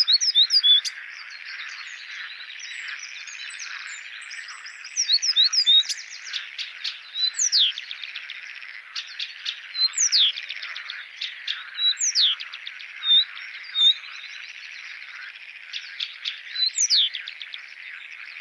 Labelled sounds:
Blyth's Reed Warbler (Acrocephalus dumetorum)